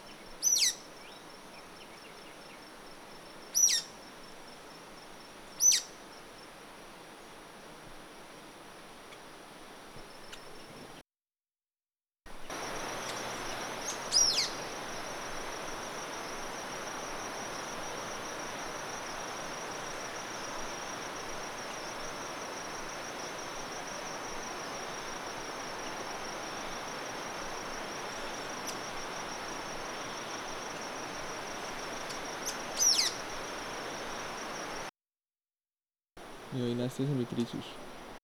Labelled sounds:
Golden-bellied Flycatcher (Myiodynastes hemichrysus)
- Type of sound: call